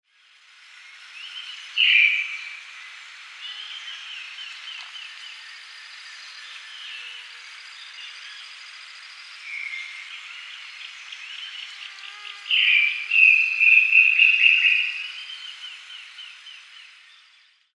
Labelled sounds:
Brown Tinamou (Crypturellus obsoletus)
- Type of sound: song
- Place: Reserva Biologica Limoy, Alto Parana, Paraguay
- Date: 2000-09-12